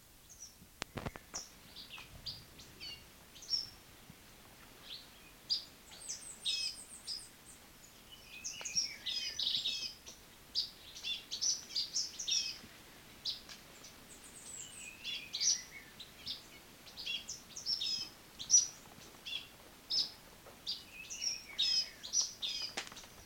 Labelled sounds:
Orange-bellied Euphonia (Euphonia xanthogaster)
- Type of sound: song